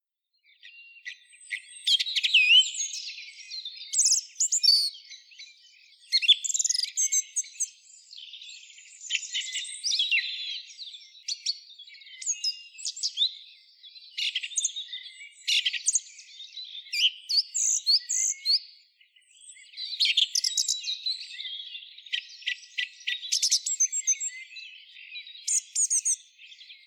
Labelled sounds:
Song Thrush (Turdus philomelos)
- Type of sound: song
- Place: Essen-Werden, Ruhrgebiet, Nordrhein-Westfalen, Germany
- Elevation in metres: 90
- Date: 2017-03-11 06:35